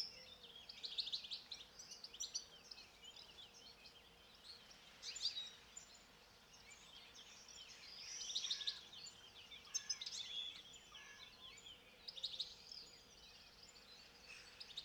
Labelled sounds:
Common Swift (Apus apus)
- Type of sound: flight call